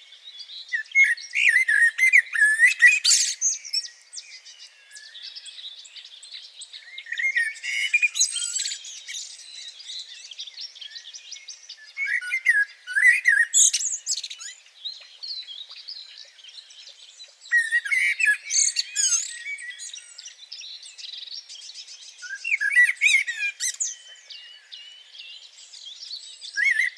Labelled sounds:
Common Blackbird (Turdus merula)
- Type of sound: song